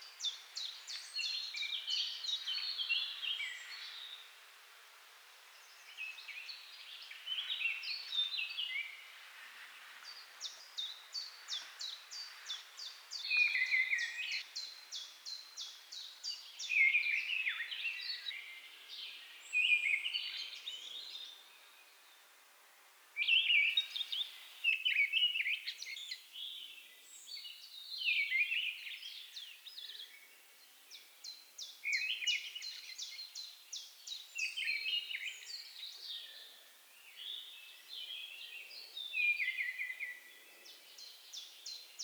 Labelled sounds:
Mistle Thrush (Turdus viscivorus)
- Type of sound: song